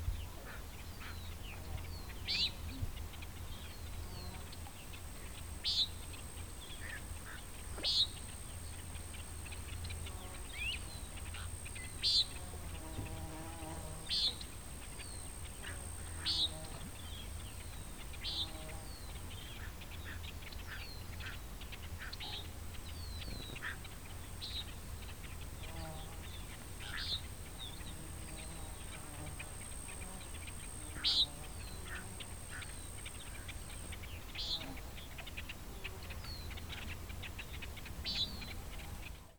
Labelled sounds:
Common Nighthawk (Chordeiles minor)